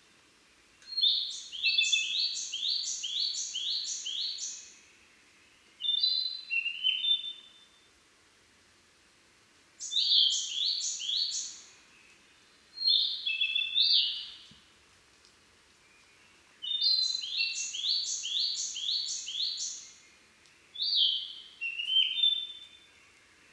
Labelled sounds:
Narcissus Flycatcher (Ficedula narcissina)